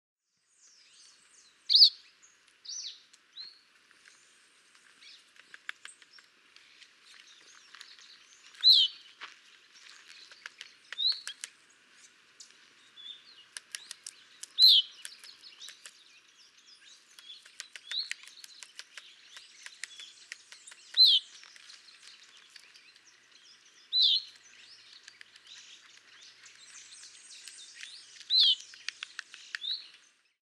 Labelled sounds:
Thick-billed Euphonia (Euphonia laniirostris)
- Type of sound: call
- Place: Cerro Azul area, Panama
- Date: 2015-02-23 10:00